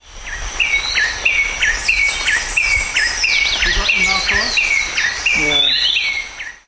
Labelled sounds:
Rufous-tailed Tailorbird (Orthotomus sericeus)
- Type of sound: song
- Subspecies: hesperius
- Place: Johor, Panti Forest Reserve, Malaysia
- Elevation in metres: 30
- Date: 2012-09-15 09:00